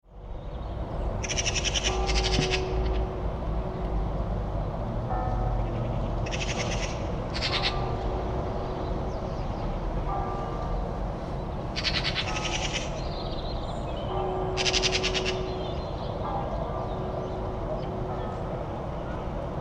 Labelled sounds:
Eurasian Magpie (Pica pica)
- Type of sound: call
- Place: Paseo do Ameneiral, Bertamiráns, Ames, Galicia, Spain
- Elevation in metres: 30
- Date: 2022-01-20 17:30
- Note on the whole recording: Long rattles of a group arriving to the roost. In the background a church bells playing . HPF 300 Hz